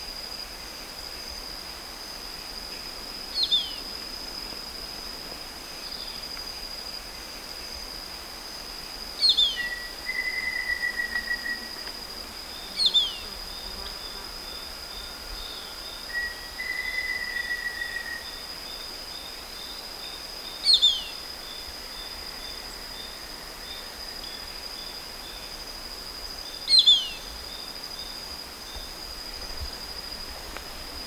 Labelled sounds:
Plumbeous Kite (Ictinia plumbea)
- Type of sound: song
- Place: Asariamas, Madidi NP, La Paz, Bolivia
- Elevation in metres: 900
- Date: 2021-12-03 06:43